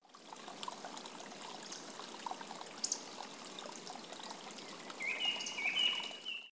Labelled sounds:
Eurasian Woodcock (Scolopax rusticola)
- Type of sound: nocturnal flight call
- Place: Sainte-Colombe-sur-Guette, Aude, Occitanie, France
- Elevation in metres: 1200
- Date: 2021-02-28 05:55